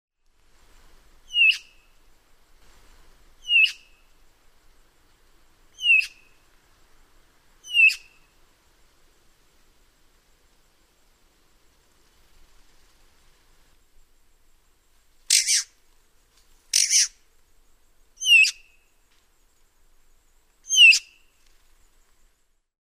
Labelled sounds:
Van Dam's Vanga (Xenopirostris damii)
- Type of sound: call
- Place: Ankarafantsika NP, Mahajanga, Madagascar
- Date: 2012-10-10 16:30